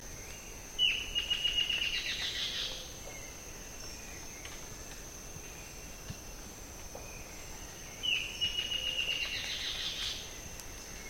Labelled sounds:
Spix's Warbling Antbird (Hypocnemis striata)
- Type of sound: song
- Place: Mato Grosso; Rio Cristalino, near Cristalino Jungle Lodge; canopy tower, Brazil
- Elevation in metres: 240
- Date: 2015-08-29 06:47